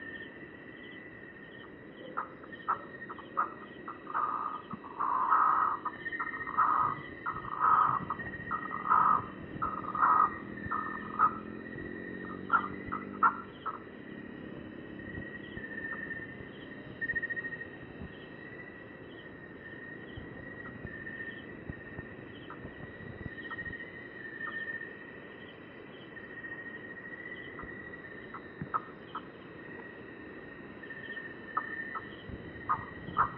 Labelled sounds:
Cebu Hawk-Owl (Ninox rumseyi)
- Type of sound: call
- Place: Tabunan Forest, Cebu, Central Visayas, Philippines
- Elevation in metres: 500
- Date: 2016-05-14 21:00